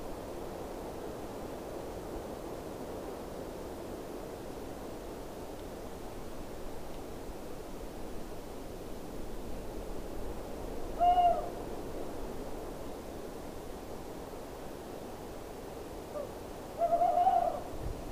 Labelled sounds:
Tawny Owl (Strix aluco)
- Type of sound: song